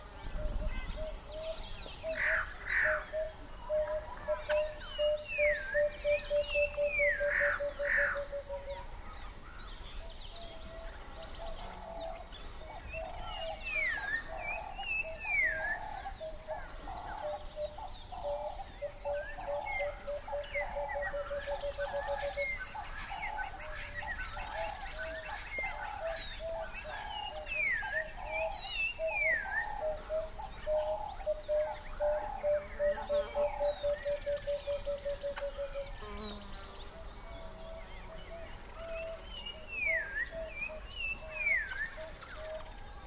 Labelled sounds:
Black-crowned Tchagra (Tchagra senegalus)
- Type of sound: Song